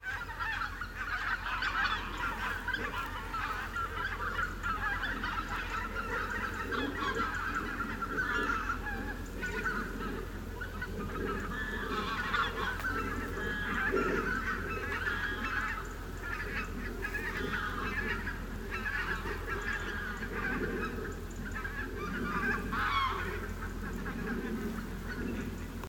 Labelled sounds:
Greater White-fronted Goose (Anser albifrons)
- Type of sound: call, flight call
- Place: Mechtersheimer Tongruben, Germany
- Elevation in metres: 90
- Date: 2023-12-12 14:00